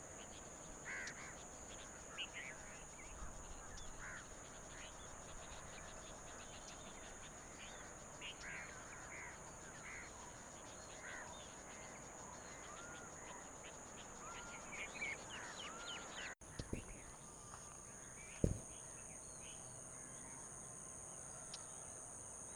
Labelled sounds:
Blyth's Reed Warbler (Acrocephalus dumetorum)
- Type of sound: call
- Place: Sri Jayawardanapura Kotte (near Colombo), Colombo, Western Province, Sri Lanka
- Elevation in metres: 10
- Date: 2020-12-28 07:30